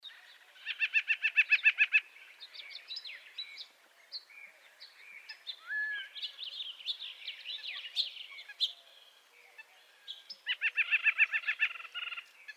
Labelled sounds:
White-breasted Nuthatch (Sitta carolinensis)
- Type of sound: begging call, call, song
- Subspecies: nelsoni
- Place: Portal, Arizona, United States
- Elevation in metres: 1400
- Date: 2015-05-22 06:21
- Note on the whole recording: same family group as recorded twice a day or two ago, hence "3rd"; adult male song, adult calls, young begging and various contact type calls